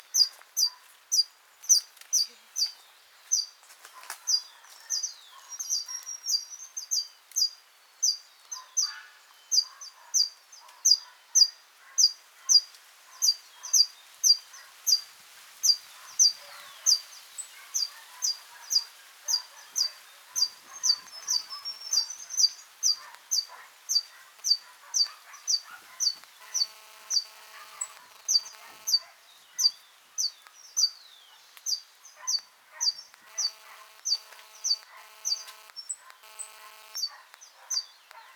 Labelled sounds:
Rufous-collared Sparrow (Zonotrichia capensis)
- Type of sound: alarm call
- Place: Reserva San Rafael, Vereda La Aguadita, Fusafasugá, Cundinamarca, Colombia
- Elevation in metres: 2000
- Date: 2015-05-09 10:17
- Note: One bird singing perched in a shrub. Distance: 10 m to mic. ID accurancy: 100%. Habitat: Pasture with shrubs. Code: 150509_2376. TASCAM DR 100 MKII with internal mic